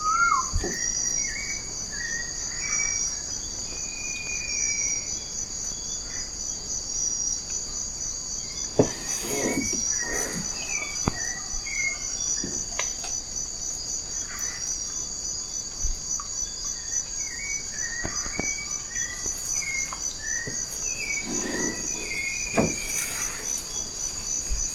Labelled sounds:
Cocoa Thrush (Turdus fumigatus)
- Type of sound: song
- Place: Anavilhanas Archipelago, Amazonas, Brazil
- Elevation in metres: 10
- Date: 2016-05-14 07:00